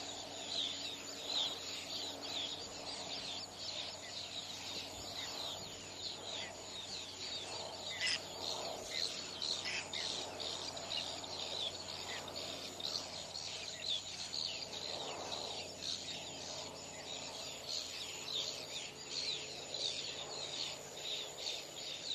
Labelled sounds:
Whiskered Tern (Chlidonias hybrida)